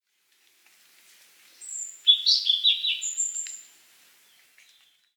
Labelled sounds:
European Robin (Erithacus rubecula)
- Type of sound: song
- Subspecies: superbus
- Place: Tenerife (near Los Silos), Santa Cruz de Tenerife, Canarias, Spain
- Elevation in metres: 1000
- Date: 2019-11-08 10:00
- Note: used: fader, highpassfilter, normalize bird not seen